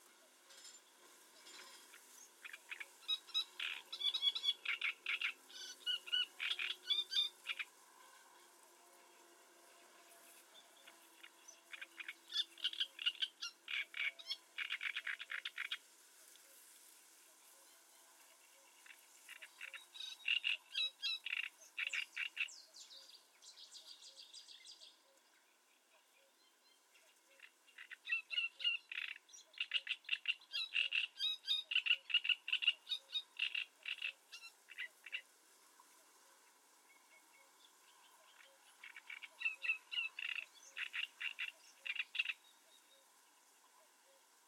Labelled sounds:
Great Reed Warbler (Acrocephalus arundinaceus)
- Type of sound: song